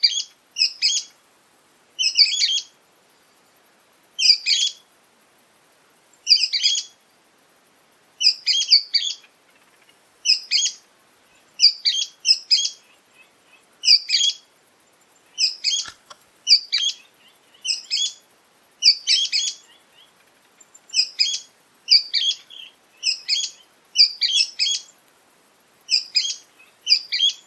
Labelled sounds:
Sooty-fronted Spinetail (Synallaxis frontalis)
- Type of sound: song